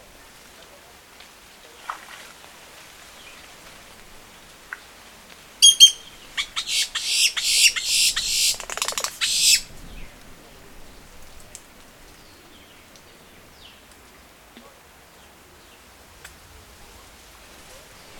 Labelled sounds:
Boat-tailed Grackle (Quiscalus major)
- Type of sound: song